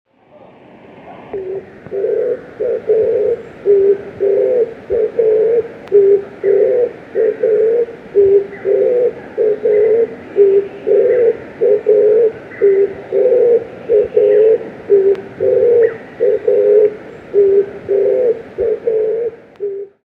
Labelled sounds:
Oriental Turtle Dove (Streptopelia orientalis)
- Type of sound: song
- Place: Khotakha, Bhutan
- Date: 2003-08-10